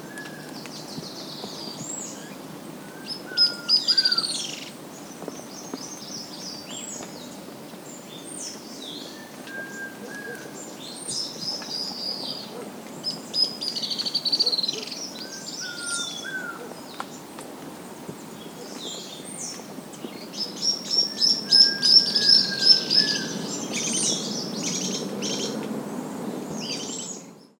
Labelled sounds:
Line-cheeked Spinetail (Cranioleuca antisiensis)
- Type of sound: song